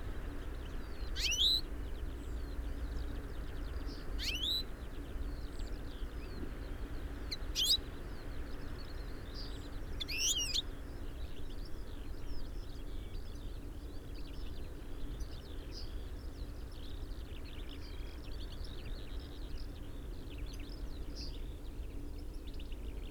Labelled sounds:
European Goldfinch (Carduelis carduelis)
- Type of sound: call